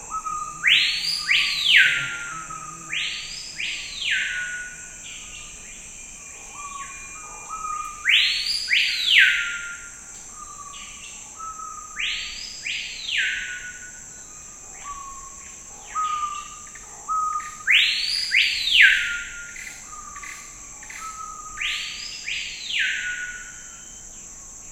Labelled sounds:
Screaming Piha (Lipaugus vociferans)
- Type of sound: song